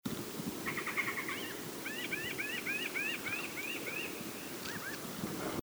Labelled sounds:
Pinyon Jay (Gymnorhinus cyanocephalus)
- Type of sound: call
- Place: Mono Mills, Inyo National Forest, Mono County, California, United States
- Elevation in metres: 2300
- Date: 2015-01-29 14:00
- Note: Within a flock of about 300 foraging in Jeffery Pine forest. Another example of one of the many less common calls